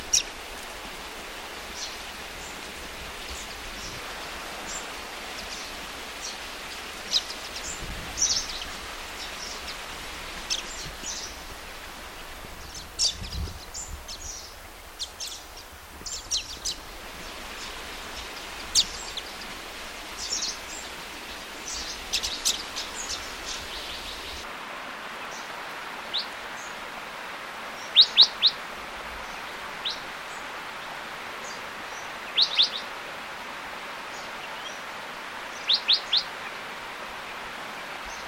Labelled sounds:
Sri Lanka White-eye (Zosterops ceylonensis)
- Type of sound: call
- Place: Horton Plains, Sri Lanka
- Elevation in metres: 2100
- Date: 2014-12-13 08:30